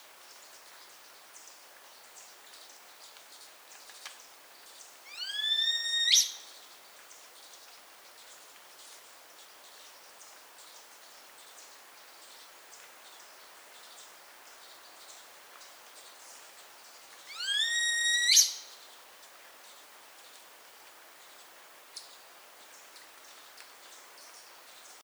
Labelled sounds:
Strong-billed Woodcreeper (Xiphocolaptes promeropirhynchus)
- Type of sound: call